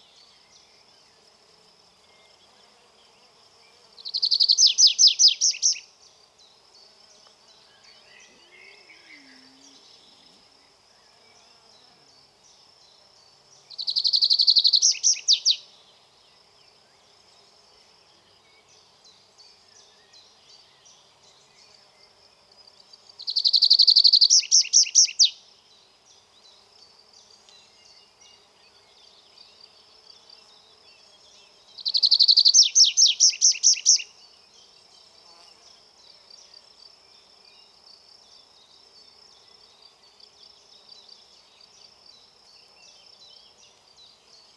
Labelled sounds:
Tree Pipit (Anthus trivialis)
- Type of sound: song